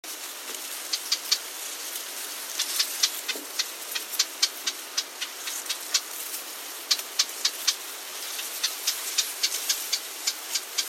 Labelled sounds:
Marsh Wren (Cistothorus palustris)
- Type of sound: call
- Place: Laudholm Farms, Wells, Maine, United States
- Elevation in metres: 10
- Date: 2018-09-07 11:00